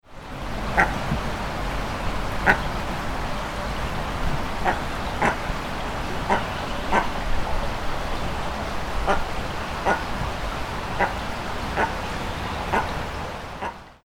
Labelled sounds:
Common Merganser (Mergus merganser)
- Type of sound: alarm call
- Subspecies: americanus
- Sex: female
- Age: adult
- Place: Old San Pablo Trail (near Orinda), Contra Costa County, California, United States
- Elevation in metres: 100
- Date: 2021-07-09 12:00